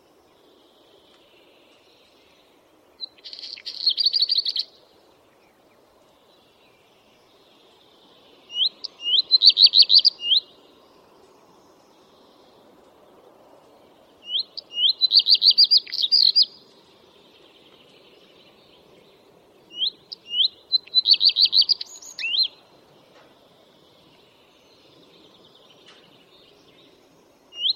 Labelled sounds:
Black Redstart (Phoenicurus ochruros)
- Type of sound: song